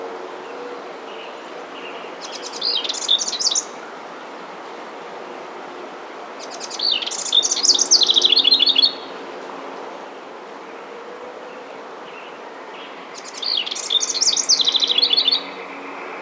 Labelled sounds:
House Wren (Troglodytes aedon)
- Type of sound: song
- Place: Arvada, Jefferson County, Colorado, United States
- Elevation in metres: 1700
- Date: 2014-05-10 06:30